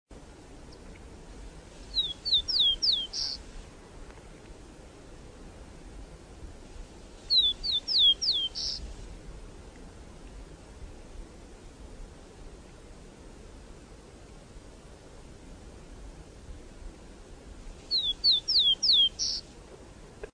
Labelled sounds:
Rufous-collared Sparrow (Zonotrichia capensis)
- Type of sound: song
- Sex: male
- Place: Laguna Horcones, Mendoza, Argentina
- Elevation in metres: 3000
- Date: 1984-01-21 10:30
- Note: Three songs of a male sparrow. Found in Andean grassland, with rocks and the marsh around Laguna Horcones